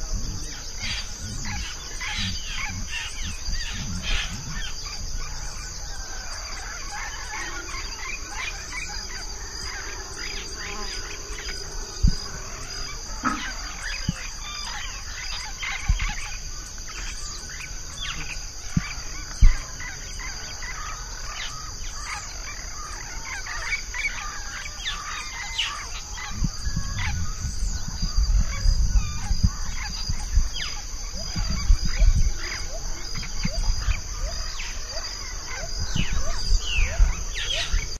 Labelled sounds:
Orange-winged Amazon (Amazona amazonica)
- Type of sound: song